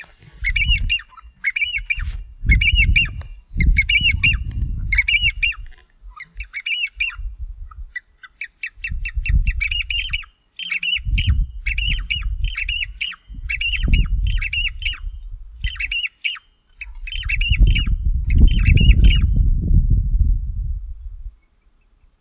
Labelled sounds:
Red-winged Francolin (Scleroptila levaillantii)
- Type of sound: call
- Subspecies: levaillantii
- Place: Belfast, Nkangala, Mpumalanga, South Africa
- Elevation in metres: 1400
- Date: 2018-11-23 15:20